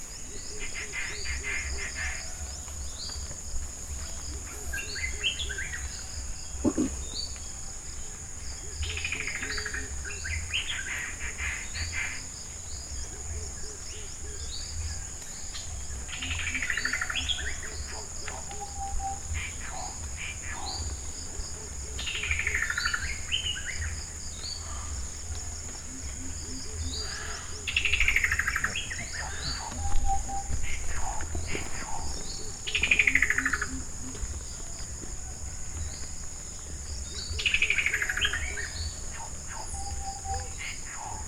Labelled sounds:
Fluffy-backed Tit-Babbler (Macronus ptilosus)
- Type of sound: song
- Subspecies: trichorrhos
- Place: My Nature Resort, Sepilok, Malaysia
- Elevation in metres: 40
- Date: 2018-02-19 11:00